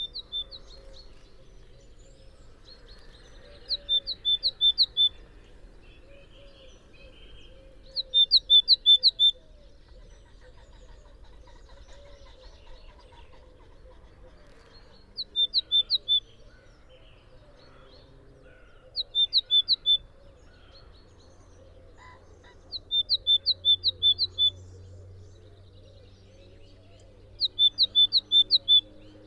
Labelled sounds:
Great Tit (Parus major)
- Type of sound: call
- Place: Ryedale District (near Helperthorpe), North Yorkshire, England, United Kingdom
- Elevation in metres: 80
- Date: 2018-02-24 05:55